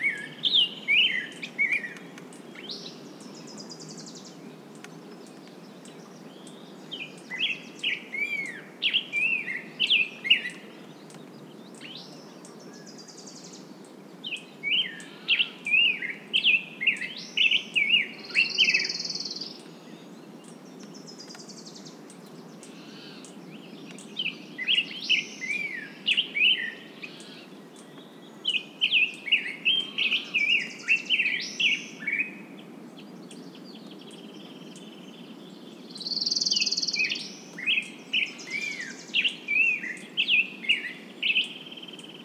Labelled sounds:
Black-headed Grosbeak (Pheucticus melanocephalus)
- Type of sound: song